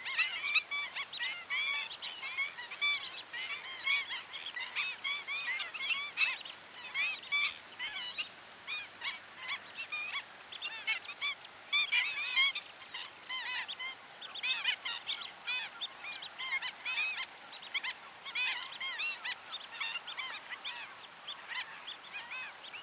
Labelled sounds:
Black-winged Stilt (Himantopus himantopus)
- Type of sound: call